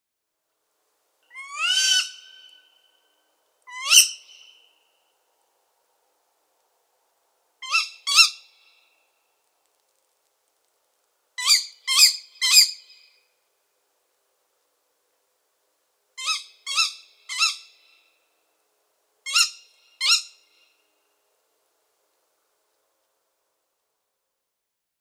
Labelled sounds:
Tawny Owl (Strix aluco)
- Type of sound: call
- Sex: female
- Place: Lümanda vald, Saaremaa, Estonia
- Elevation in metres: 0
- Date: 2017-10-21 21:54
- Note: I had to remove the first couple of calls becuase they were too loud. Recorded from webcam Beaver (Kobras), Lümanda vald, Saaremaa, Estonia